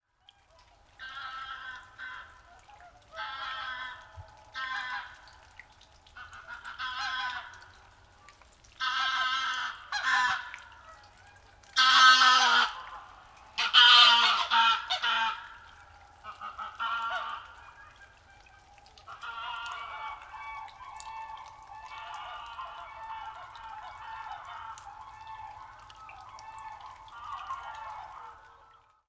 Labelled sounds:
Greylag Goose (Anser anser)
- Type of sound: flight call
- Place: Yttertavle, Umeå, Västerbottens län, Sweden
- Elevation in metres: 10
- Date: 2024-04-13 19:00